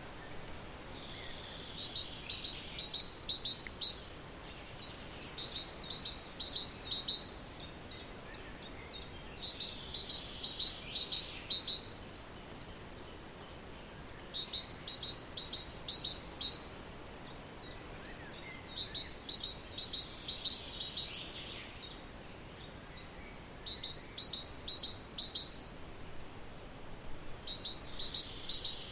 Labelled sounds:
Great Tit (Parus major)
- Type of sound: song